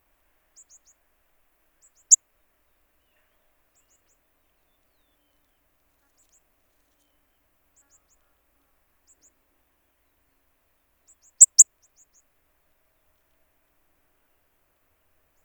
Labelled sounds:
Yellow-bridled Finch (Melanodera xanthogramma)
- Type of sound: call